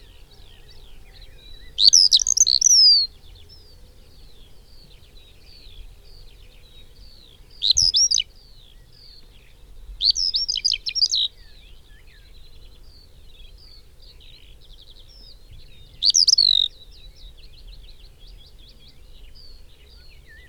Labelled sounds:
Eurasian Skylark (Alauda arvensis)
- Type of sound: song